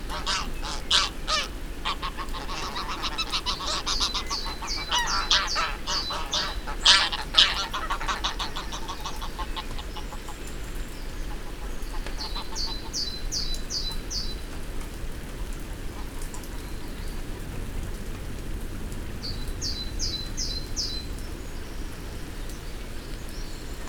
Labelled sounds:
Greylag Goose (Anser anser)
- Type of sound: call
- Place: Dervaig, Argyll and Bute, Scotland, United Kingdom
- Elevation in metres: 0
- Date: 2013-04-14 05:13
- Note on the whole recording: Greylag calls ... not filtered ... parabolic ... wind and rain